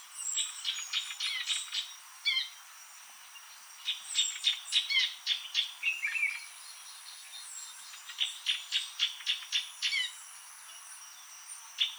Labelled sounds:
Grey-backed Camaroptera (Camaroptera brevicaudata)